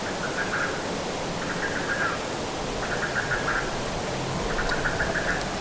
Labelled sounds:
Little Greenbul (Eurillas virens)
- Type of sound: call
- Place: Rock wall, Chita Forest, southern Udzungwa Scarp (btw Funo and Suni camps), Tanzania
- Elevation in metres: 1348
- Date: 2019-07-19 16:33